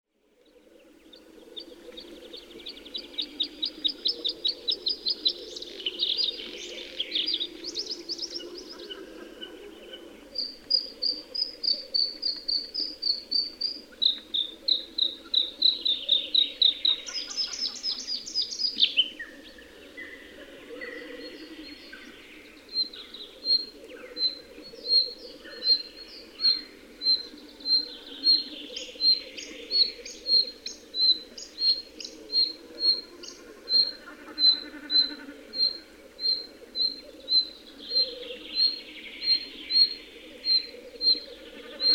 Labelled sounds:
Bluethroat (Luscinia svecica)
- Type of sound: song
- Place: Võnnu Parish, Tartu County, Estonia
- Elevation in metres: 50
- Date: 2014-04-19 08:30
- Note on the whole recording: Hiss reducing in Audition, low cut, a gap in song was cut out